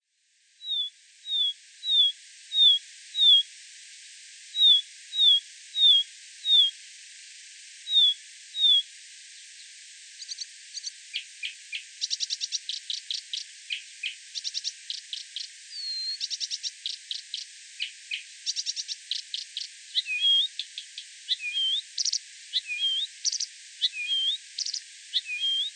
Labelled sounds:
Blyth's Reed Warbler (Acrocephalus dumetorum)
- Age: adult
- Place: De Tuintjes (near De Cocksdorp), Texel, Noord-Holland, Netherlands
- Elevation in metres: 0
- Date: 2021-06-12 05:45
- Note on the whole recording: No adjustments made in the recording. Vegetation: low bushes, black berries